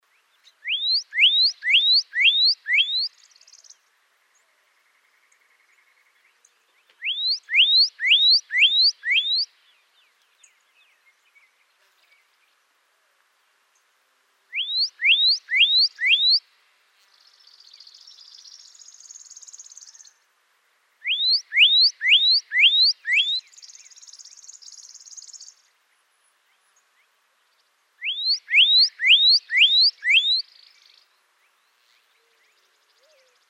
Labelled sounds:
Pyrrhuloxia (Cardinalis sinuatus)
- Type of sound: song
- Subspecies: sinuatus
- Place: Portal, Arizona, United States
- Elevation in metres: 1400
- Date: 2015-05-01 18:13